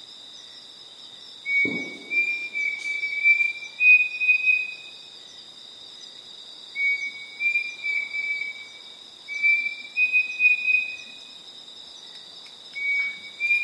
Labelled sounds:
Pavonine Cuckoo (Dromococcyx pavoninus)
- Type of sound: song